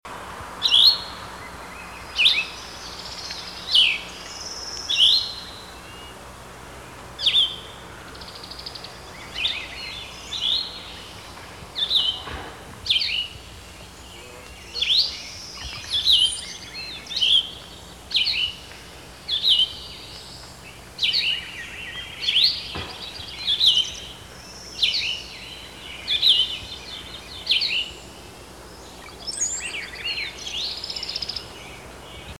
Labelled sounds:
Cassin's Vireo (Vireo cassinii)
- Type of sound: song
- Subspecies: cassinii
- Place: Henry Hagg Lake, Washington County, Oregon, United States
- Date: 2006-06-04
- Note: Score for single note